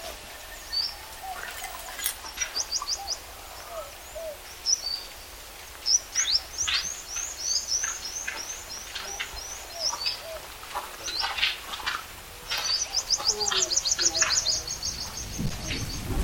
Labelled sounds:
Indochinese Bush Lark (Mirafra erythrocephala)
- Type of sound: call, song
- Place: Tmat Boey, Preah Vihear Province, Cambodia
- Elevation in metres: 70
- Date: 2015-02-08 16:30